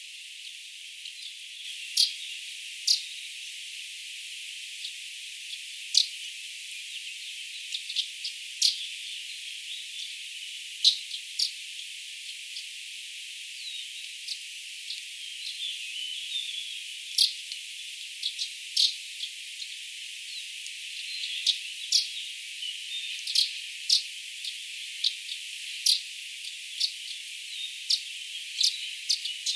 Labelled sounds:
Eurasian Crag Martin (Ptyonoprogne rupestris)
- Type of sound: call, flight call
- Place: Pyrénées National Park (near Arbéost), Hautes-Pyrénées, Midi-Pyrénées, France
- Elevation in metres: 1400
- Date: 2013-07-28 12:00
- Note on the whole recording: Small colony nesting in the wall of a cliff overhanging the road